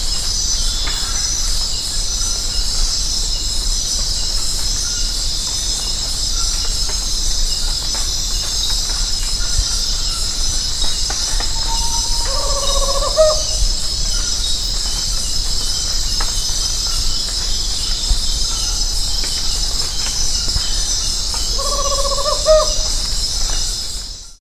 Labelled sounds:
Tropical Screech Owl (Megascops choliba)
- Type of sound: song